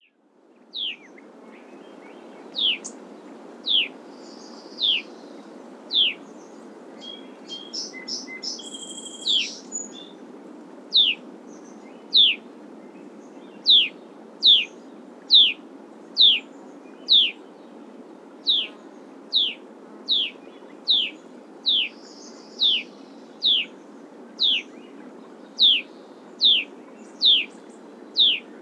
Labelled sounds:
Hutton's Vireo (Vireo huttoni)
- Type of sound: song
- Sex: male
- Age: adult
- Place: Los Osos, Montana de Oro State Park, Coon Creek Trail, California, United States
- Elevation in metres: 50
- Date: 2020-05-21 12:59
- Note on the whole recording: Bird up in old Coast Oak along trail. (Sennheiser ME62 omni mic, 24 inch Roché parabola, Marantz PMD 661)